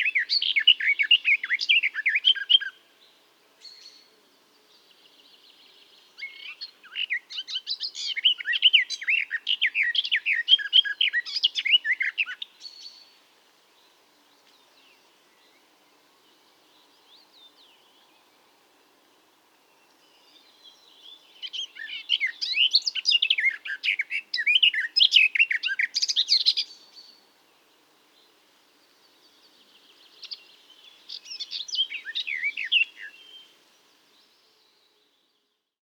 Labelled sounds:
Garden Warbler (Sylvia borin)
- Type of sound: song